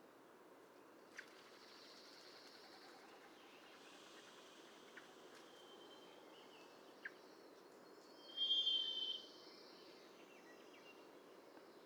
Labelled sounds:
Varied Thrush (Ixoreus naevius)